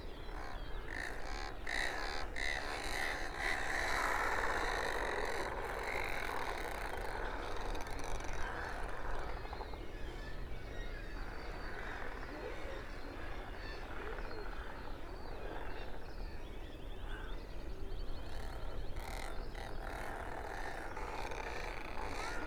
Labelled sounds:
Razorbill (Alca torda)
- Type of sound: call